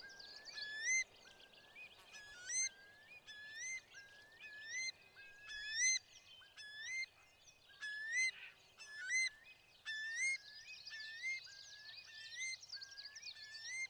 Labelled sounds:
Eurasian Curlew (Numenius arquata)